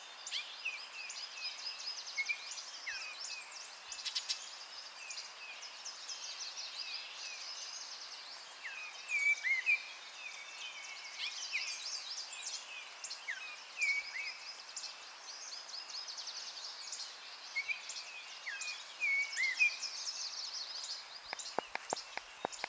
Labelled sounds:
Baltimore Oriole (Icterus galbula)
- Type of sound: dawn song